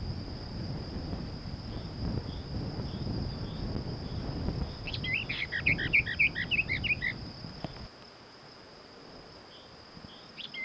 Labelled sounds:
Western Orphean Warbler (Curruca hortensis)
- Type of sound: song